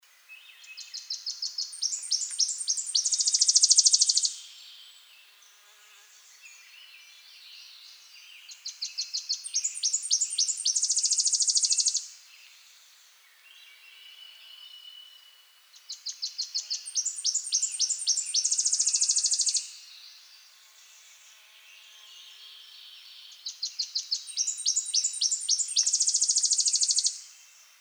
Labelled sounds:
Tennessee Warbler (Leiothlypis peregrina)
- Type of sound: song
- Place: Beaver Lake Recreation Site, Liard Highway Km 10, British Columbia, Canada
- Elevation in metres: 550
- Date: 2014-06-15 04:11
- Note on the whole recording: 2nd recording of this individual here